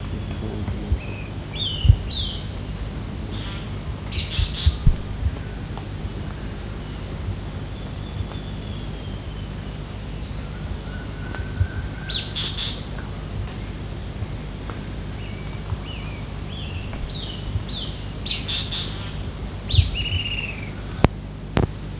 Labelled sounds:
Round-tailed Manakin (Ceratopipra chloromeros)
- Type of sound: call
- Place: Cocha Cashu Biological Station, Manu National Park, Peru
- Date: 2001-08-24
- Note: series of differing male calls and songs given by male (or two) at a lek. Habitat: Evergreen lowland forest, Flood plain forest. Ref: CC4A88